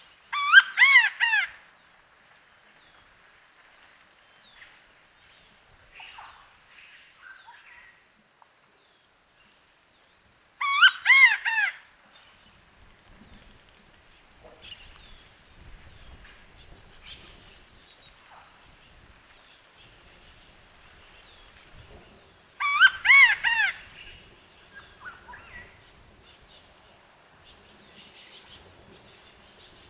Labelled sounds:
Scaly-breasted Woodpecker (Celeus grammicus)
- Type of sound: call